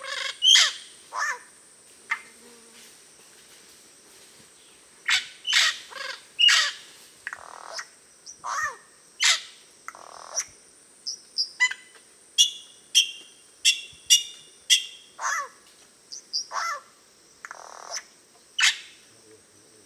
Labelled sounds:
Yellow-rumped Cacique (Cacicus cela)